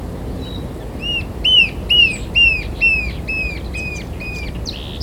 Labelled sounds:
Narrow-billed Woodcreeper (Lepidocolaptes angustirostris)
- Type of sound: song
- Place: Victoria, Entre Ríos, Argentina
- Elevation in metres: 10
- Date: 2018-10-15 10:00